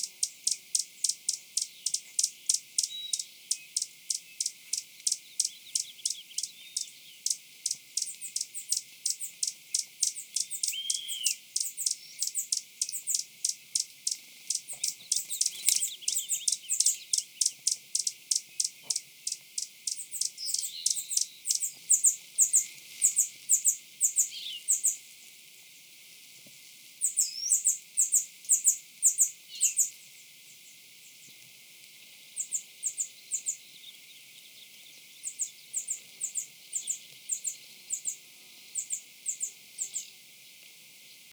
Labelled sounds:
Glittering-throated Emerald (Chionomesa fimbriata)
- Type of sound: song